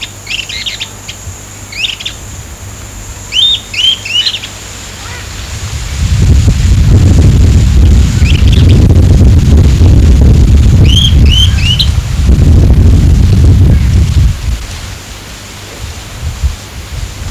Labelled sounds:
Yungas Tyrannulet (Phyllomyias weedeni)
- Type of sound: song